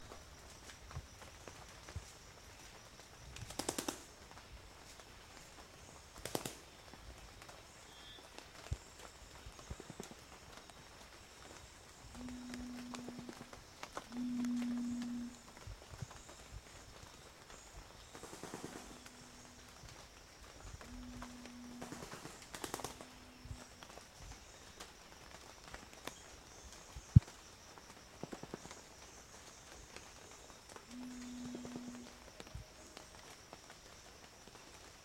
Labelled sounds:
Long-wattled Umbrellabird (Cephalopterus penduliger)
- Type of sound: wing claps
- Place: Esmeraldas: Reserva Jatun Sacha de Bilsa, Ecuador
- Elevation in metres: 550
- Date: 2009-10-02 6:00